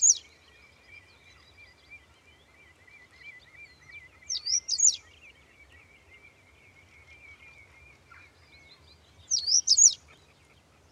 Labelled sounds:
Citrine Wagtail (Motacilla citreola)
- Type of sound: song